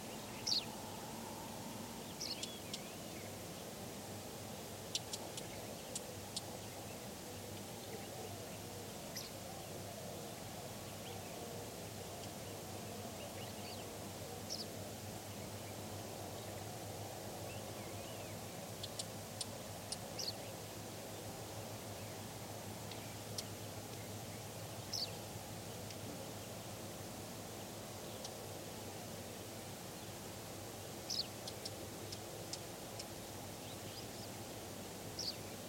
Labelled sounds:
Tawny Pipit (Anthus campestris)
- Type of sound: flight call
- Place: Province de Boulemane, Fès-Meknès, Morocco
- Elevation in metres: 950
- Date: 2020-04-04 06:50